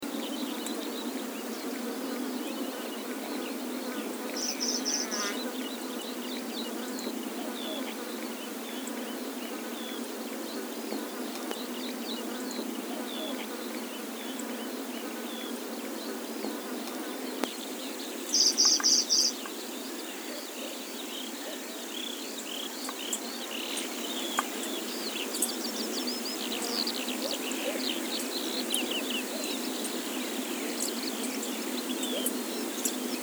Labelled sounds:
Pallas's Reed Bunting (Emberiza pallasi)
- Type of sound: call, song
- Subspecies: lydiae
- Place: Inner Mongolia, Tumuji NNR (area 2 - near Great Bustard reseach centre), China
- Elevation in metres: 190
- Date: 2012-07-09 06:15